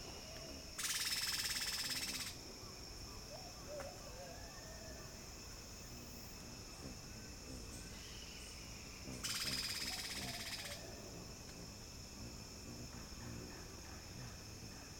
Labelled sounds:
Sooty Antbird (Percnostola fortis)
- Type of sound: call
- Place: Feijó, Acre - Gleba Afluente, Brazil
- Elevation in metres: 220
- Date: 2017-08-14 06:25